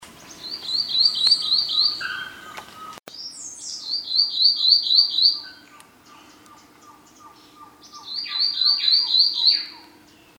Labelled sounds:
Rufous-crowned Greenlet (Hylophilus poicilotis)
- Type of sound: song
- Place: Reserva Volta Velha, Itapoá, SC, Brazil
- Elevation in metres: 0
- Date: 2002-08-29 07:37
- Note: restinga forest - 2 cuts, spontaneous and after playback